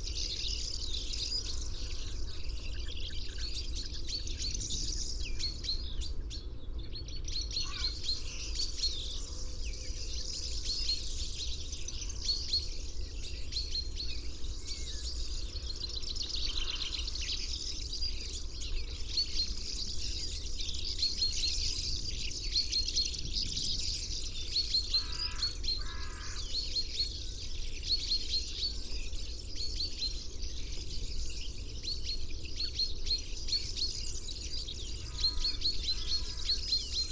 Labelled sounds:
Corn Bunting (Emberiza calandra)
- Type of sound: call